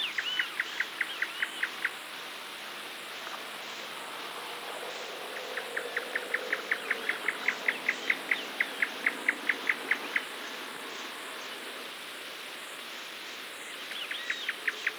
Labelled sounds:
Serra Antwren (Formicivora serrana)